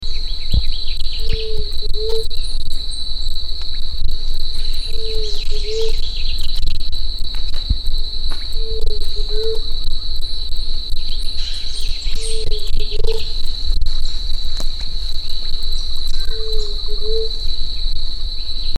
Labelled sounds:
Yungas Dove (Leptotila megalura)
- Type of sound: song
- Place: Calilegua NP, Jujuy, Argentina
- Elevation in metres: 900
- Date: 2004-11-20 8:30